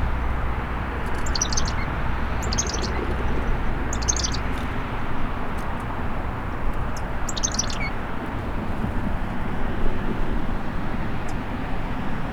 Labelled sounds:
Black-capped Chickadee (Poecile atricapillus)